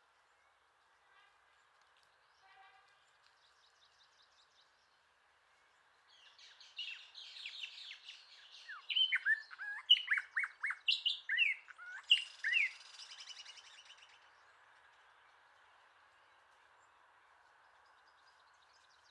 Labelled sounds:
Blue Mockingbird (Melanotis caerulescens)